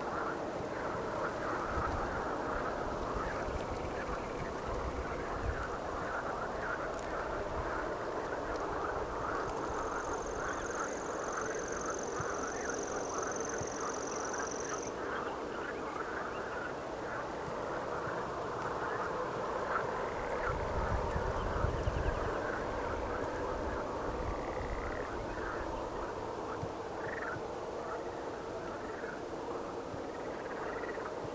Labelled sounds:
Common Grasshopper Warbler (Locustella naevia)
- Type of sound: song